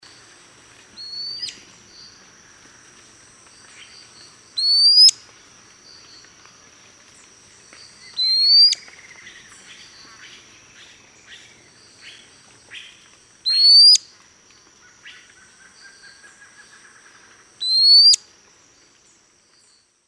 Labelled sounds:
Southern Beardless Tyrannulet (Camptostoma obsoletum)
- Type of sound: call
- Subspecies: cinerascens
- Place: Reserva Natural da Vale - Linhares, Espirito Santo, Brazil
- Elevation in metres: 40
- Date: 2004-03-15 07:10